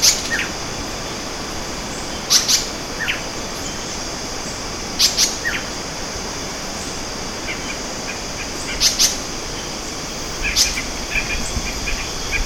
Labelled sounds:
Golden Monarch (Carterornis chrysomela)
- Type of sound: song